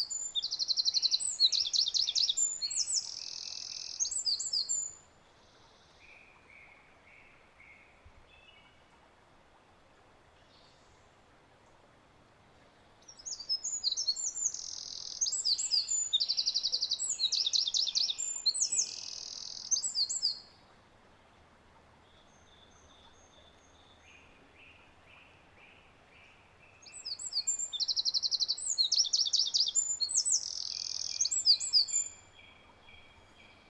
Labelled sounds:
Eurasian Wren (Troglodytes troglodytes)
- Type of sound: song